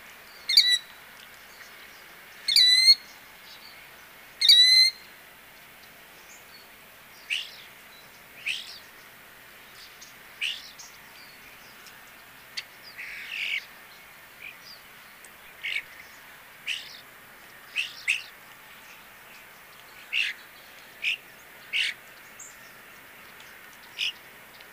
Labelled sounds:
Common Starling (Sturnus vulgaris)
- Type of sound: song